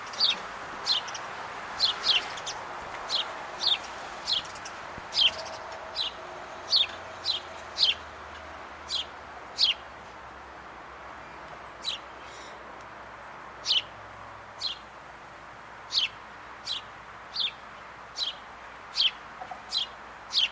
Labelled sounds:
House Sparrow (Passer domesticus)
- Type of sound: call, song
- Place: Sainte-Anne / Autoroute 20 (near Sainte-Anne-de-Bellevue), Montreal, Quebec, Canada
- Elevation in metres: 20
- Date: 2015-04-17 14:21
- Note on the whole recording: Modifications: HPF2000 Recorded with ME64 mic